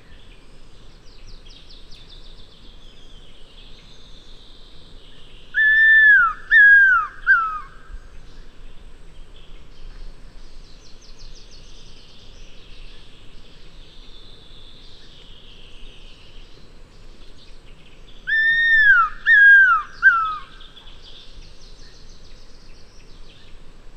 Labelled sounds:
Cuckoo Roller (Leptosomus discolor)
- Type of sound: song